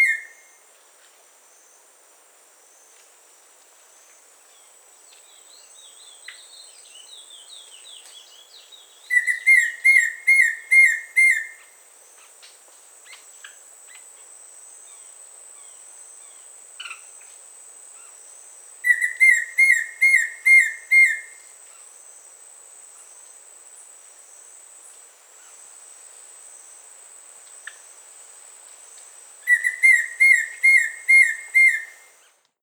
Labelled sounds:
White-shouldered Antbird (Percnostola melanoceps)
- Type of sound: song